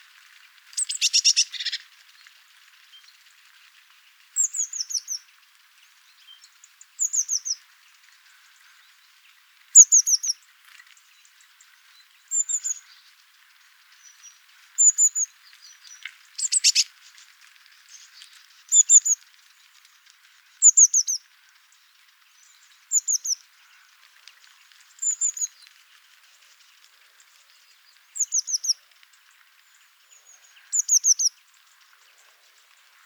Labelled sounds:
Eurasian Blue Tit (Cyanistes caeruleus)
- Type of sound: call
- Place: Grosseto, Provincia di Grosseto, Toscana, Italy
- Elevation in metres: 110
- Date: 2013-01-01 13:30